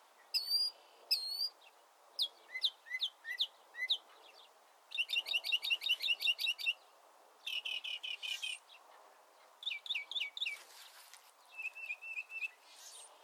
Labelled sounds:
Northern Mockingbird (Mimus polyglottos)